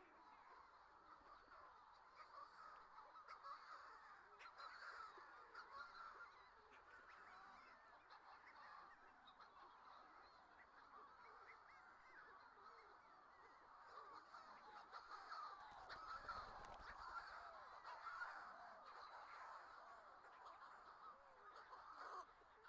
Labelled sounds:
Manx Shearwater (Puffinus puffinus)